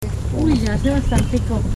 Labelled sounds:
Great Kiskadee (Pitangus sulphuratus)
- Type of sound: call
- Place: PNN Salamanca W, north of road by Ministerio centre, Colombia
- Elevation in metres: 1